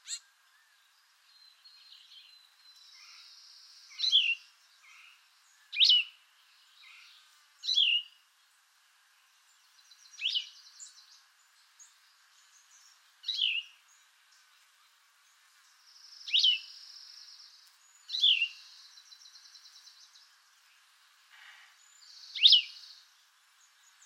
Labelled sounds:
Plumbeous Vireo (Vireo plumbeus)
- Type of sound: song